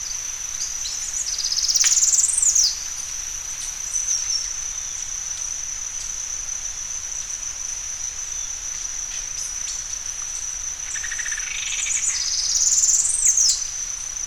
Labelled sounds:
Tropical Parula (Setophaga pitiayumi)
- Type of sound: song
- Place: Sumaco road, Napo, Ecuador
- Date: 2006-02-14 16:00
- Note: ID certainty 100%. (Archiv. tape 191 side B track 35 seq. B)